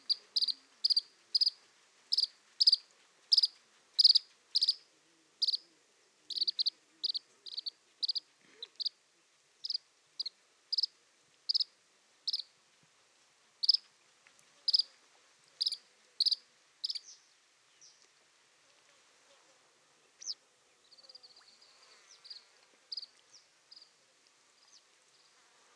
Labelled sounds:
Temminck's Stint (Calidris temminckii)
- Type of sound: flight call
- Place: Durgun, Khovd, Mongolia
- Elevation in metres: 1200
- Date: 2022-09-03 09:00